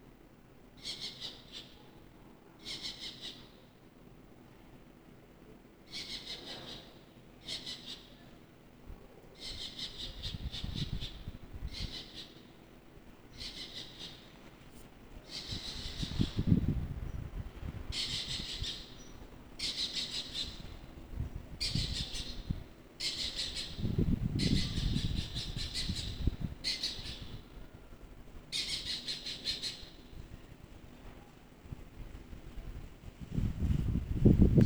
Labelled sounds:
Lesser Kestrel (Falco naumanni)
- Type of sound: alarm call